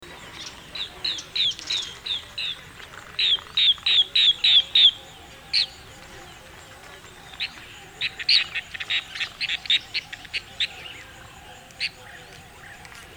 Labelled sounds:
African Green Bee-eater (Merops viridissimus)
- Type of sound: call
- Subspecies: viridissimus
- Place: Gambela, Dembidolo Road, Ethiopia
- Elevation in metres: 550
- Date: 2014-12-15 07:40
- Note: calls from a trio of birds sallying from various perched in somewhat open, short dry forest along a road